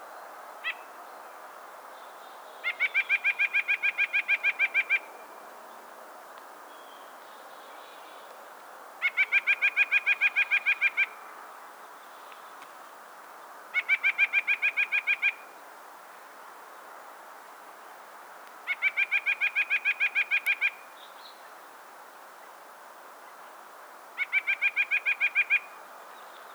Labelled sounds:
White-breasted Nuthatch (Sitta carolinensis)
- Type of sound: song